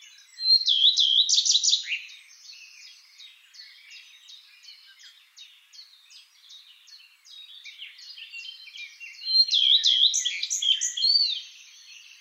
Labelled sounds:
Common Redstart (Phoenicurus phoenicurus)
- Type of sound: song